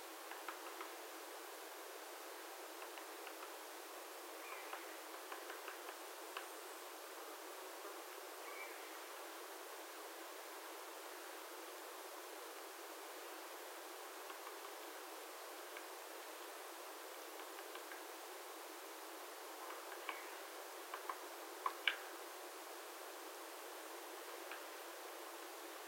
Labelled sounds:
Great Spotted Woodpecker (Dendrocopos major)
- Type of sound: drumming